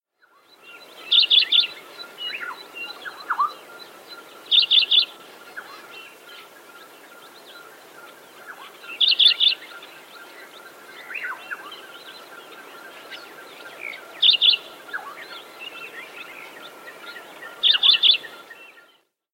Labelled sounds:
Yellow-throated Bush Sparrow (Gymnoris superciliaris)
- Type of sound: song
- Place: Seafield (near Port Alfred), Western District, Eastern Cape, South Africa
- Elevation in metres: 50
- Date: 2001-12-18 07:30
- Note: Calling from a tree top in fairly open bush above a wooded valley. Conberted from old tape recording